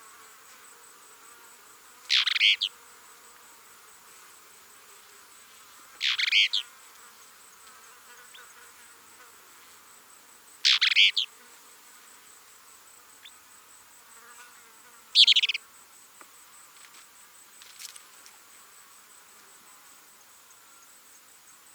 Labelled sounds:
Plain-crested Elaenia (Elaenia cristata)
- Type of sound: song